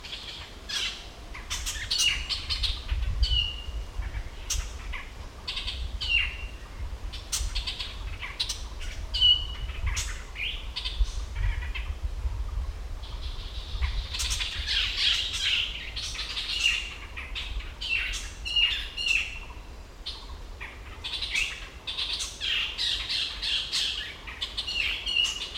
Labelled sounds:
Ochraceous Bulbul (Alophoixus ochraceus)
- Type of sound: call
- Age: adult
- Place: Kaeng Krachan National Park, Phetchaburi, Thailand
- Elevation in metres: 440
- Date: 2023-07-02 11:16